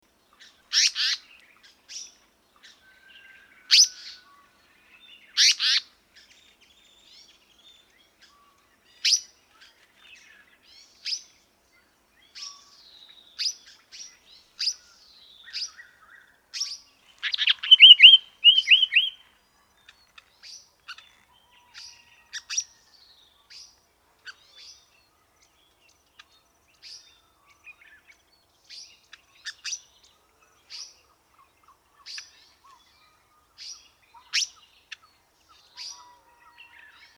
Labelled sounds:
African Paradise Flycatcher (Terpsiphone viridis)
- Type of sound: call, song
- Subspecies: ferreti
- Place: Awash National Park, Ethiopia
- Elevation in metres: 1000
- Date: 2014-12-24 07:10
- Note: calls and a little bit of song from a male rufous morph bird moving at mid-height in tall thornforest adjacent to taller forest along a river